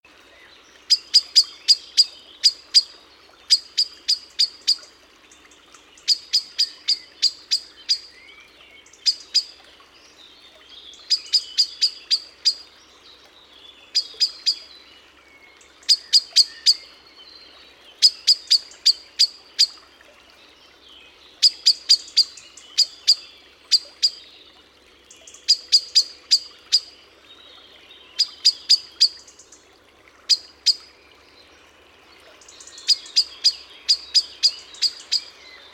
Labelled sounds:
Common Blackbird (Turdus merula)
- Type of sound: alarm call
- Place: Geel, Antwerpen, Vlaanderen, Belgium
- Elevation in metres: 20
- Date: 2020-05-03 21:05